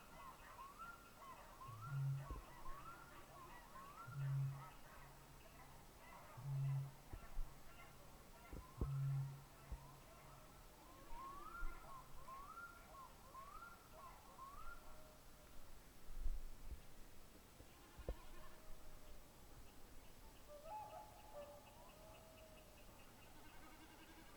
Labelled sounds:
Black-throated Loon (Gavia arctica)
- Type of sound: song